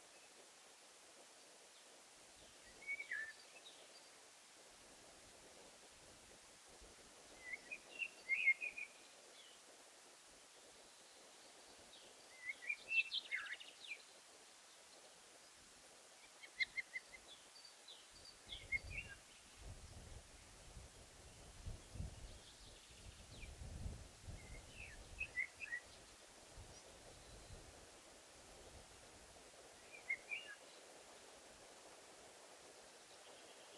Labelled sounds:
Semicollared Flycatcher (Ficedula semitorquata)